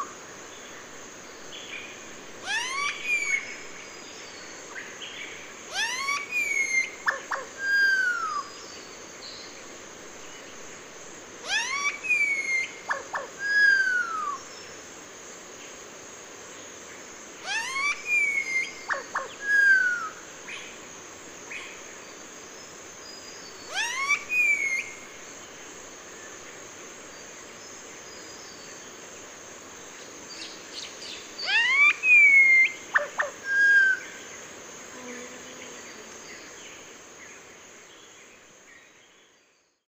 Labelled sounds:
Mao (Gymnomyza samoensis)
- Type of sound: song